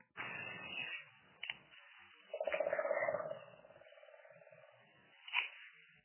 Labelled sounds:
Great Spotted Woodpecker (Dendrocopos major)
- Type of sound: drumming
- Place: Łaziska Górne, mikołowski, śląskie, Poland
- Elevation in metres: 340
- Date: 2016-03-18 08:00
- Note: Please help me to find out the specie of dendrocop between 2-4 sec?